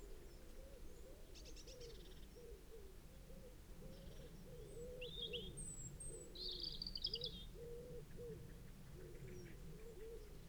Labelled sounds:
European Robin (Erithacus rubecula)
- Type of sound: song